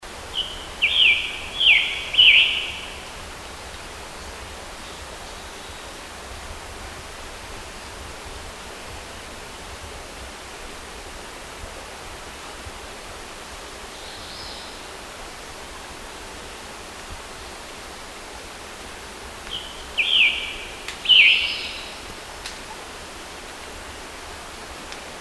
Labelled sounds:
Scarlet Tanager (Piranga olivacea)
- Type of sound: song
- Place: White Oak Sinks, Great Smoky Mountains National Park, Tennessee, United States
- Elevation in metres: 500
- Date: 2012-06-13